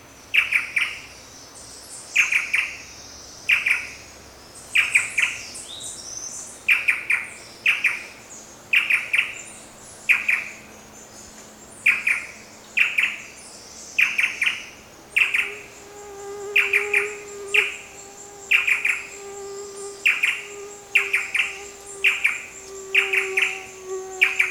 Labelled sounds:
Blue-backed Manakin (Chiroxiphia pareola)
- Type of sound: call